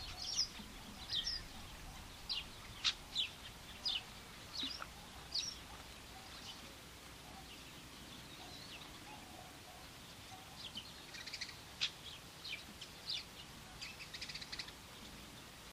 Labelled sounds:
Eurasian Reed Warbler (Acrocephalus scirpaceus)
- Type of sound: call